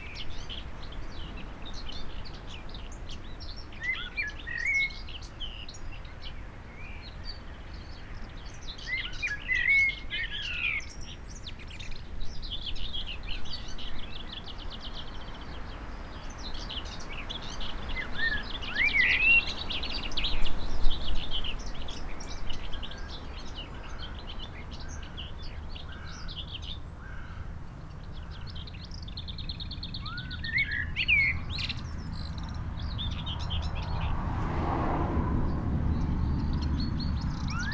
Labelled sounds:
Common Blackbird (Turdus merula)